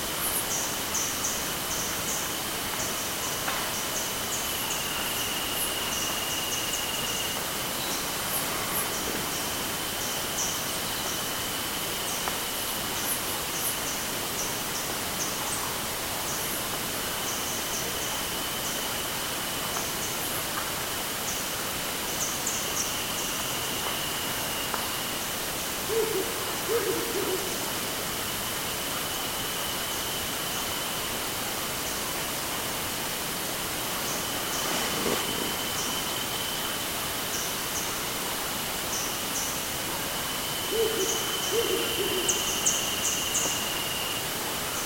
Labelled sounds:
African Wood Owl (Strix woodfordii)
- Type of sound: call